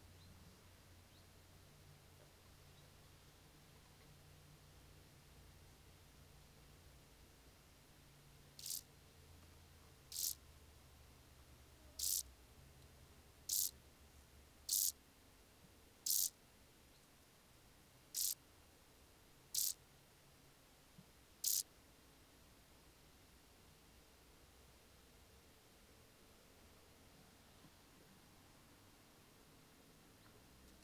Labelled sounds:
Field Grasshopper (Chorthippus brunneus)